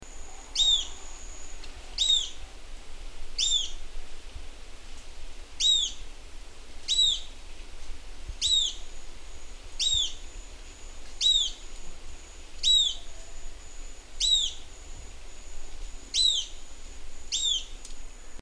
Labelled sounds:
Grey-crowned Flatbill (Tolmomyias poliocephalus)
- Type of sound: call
- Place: Rebio do Gurupi, Brazil
- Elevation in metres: 80
- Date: 2018-06-24 12:30